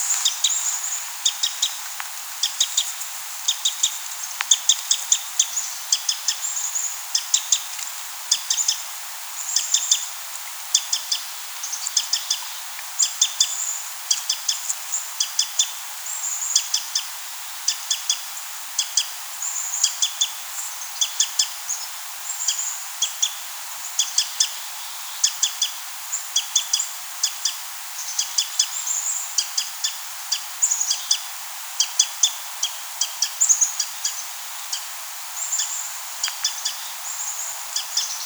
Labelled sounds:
Winter Wren (Troglodytes hiemalis)
- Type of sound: call
- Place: MacCready Reserve, Liberty Township, Jackson County, Michigan, United States
- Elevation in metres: 320
- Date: 2023-12-07 12:08